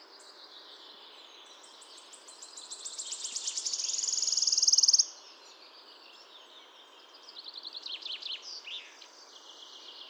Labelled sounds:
Wood Warbler (Phylloscopus sibilatrix)
- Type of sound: song
- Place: Stora Tuvan, Umeå, Västerbottens län, Sweden
- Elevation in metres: 0
- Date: 2018-05-15 06:30